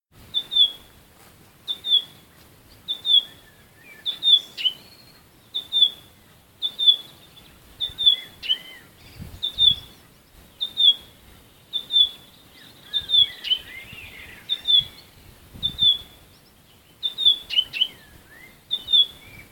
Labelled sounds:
Common Chaffinch (Fringilla coelebs)
- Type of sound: call
- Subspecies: moreletti
- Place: São Miguel, Açores, Portugal
- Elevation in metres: 50
- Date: 2016-07-09 21:00